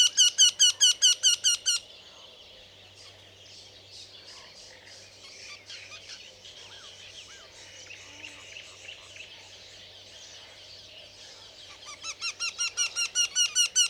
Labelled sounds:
Eurasian Wryneck (Jynx torquilla)
- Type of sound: song